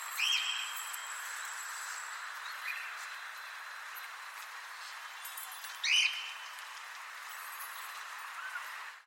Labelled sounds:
Cockatiel (Nymphicus hollandicus)
- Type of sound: call
- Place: Praça das Fontainhas, São Vicente (near Braga), Braga, Braga, Portugal
- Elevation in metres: 190
- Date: 2022-12-07 11:16